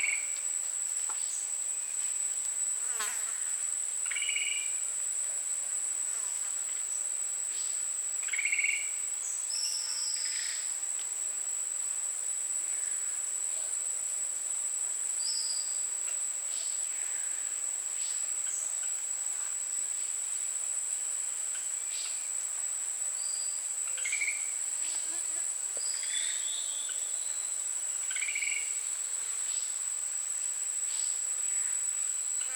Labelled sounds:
Zimmer's Tody-Tyrant (Hemitriccus minimus)
- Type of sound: song